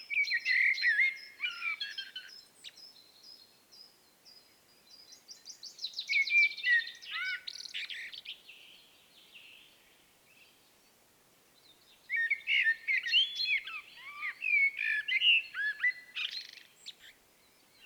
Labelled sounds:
Common Blackbird (Turdus merula)
- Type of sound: song